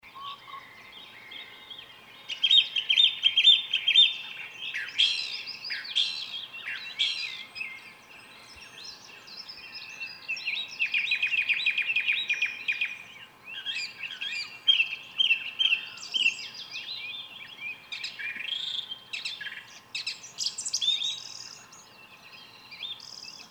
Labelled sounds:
Song Thrush (Turdus philomelos)
- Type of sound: call, song
- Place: London Borough of Barnet (near London), Greater London, England, United Kingdom
- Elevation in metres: 80
- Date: 2016-12-26 10:20
- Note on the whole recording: raw recording without modification